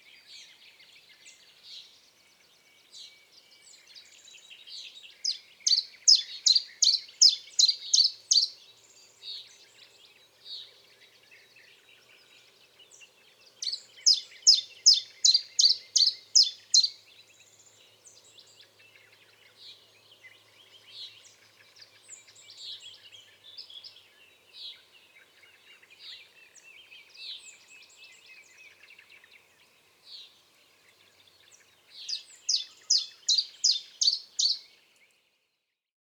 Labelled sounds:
Common Chiffchaff (Phylloscopus collybita)
- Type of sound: song